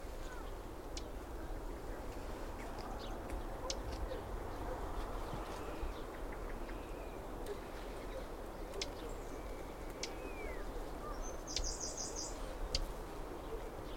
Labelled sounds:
Dusky Warbler (Phylloscopus fuscatus)
- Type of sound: call
- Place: Higher Moors, St Mary's, Isles of Scilly, England, United Kingdom
- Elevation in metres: 10
- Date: 2017-11-18 13:30
- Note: Same bird as XC394075 XC393634 & XC393632 Recording unedited apart from cropping endpoints. Recorded with Sennheiser ME66 & Olympus LS3